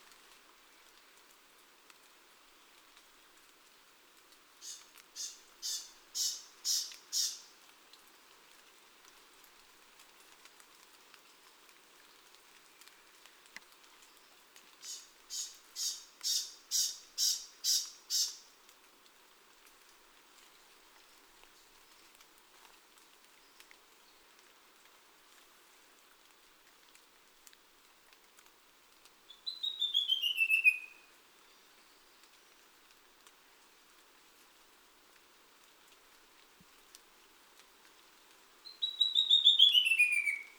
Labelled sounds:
Rufous Scrubbird (Atrichornis rufescens)
- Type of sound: song